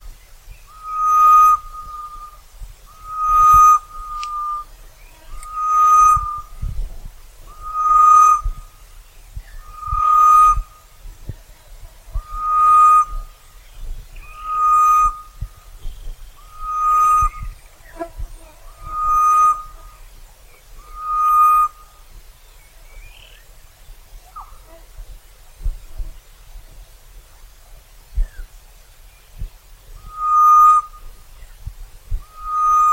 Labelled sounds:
Grey-headed Bushshrike (Malaconotus blanchoti)
- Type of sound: call
- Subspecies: hypopyrrhus
- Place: Kruger National Park (near Kruger Park), Ehlanzeni, Mpumalanga, South Africa
- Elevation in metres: 220
- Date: 2014-02-05 14:50